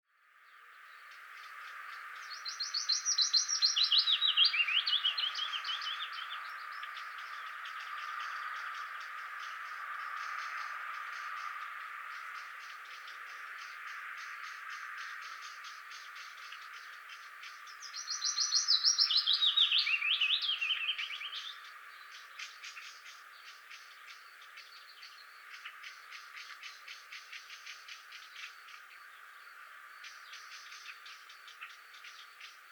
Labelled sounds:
Willow Warbler (Phylloscopus trochilus)
- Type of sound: song
- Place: Gmina Wieczfnia Kościelna (near Mława), mławski, mazowieckie, Poland
- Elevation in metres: 140
- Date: 2016-05-10 20:00